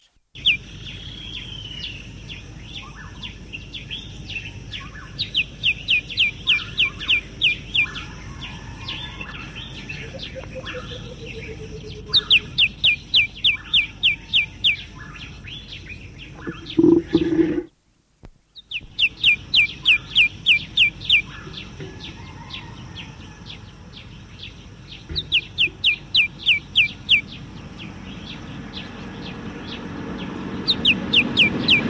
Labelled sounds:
Splendid Sunbird (Cinnyris coccinigastrus)
- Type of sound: song
- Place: Little Legon, Lower Hill, University of Ghana, Legon, Ghana
- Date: 1975-06-23 05:30